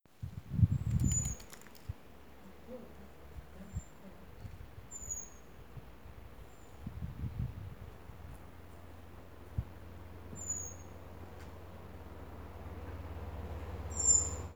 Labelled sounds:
Chestnut-backed Tanager (Stilpnia preciosa)
- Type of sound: song
- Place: Concepción, Misiónes, Argentina
- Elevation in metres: 130
- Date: 2017-08-05 17:00
- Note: Individuo macho registrado vocalizando en el sector parquizado de la entrada de las Reducciones jesuíticas de Santa María. Samsung GalaxyJ7+RecForge II Android App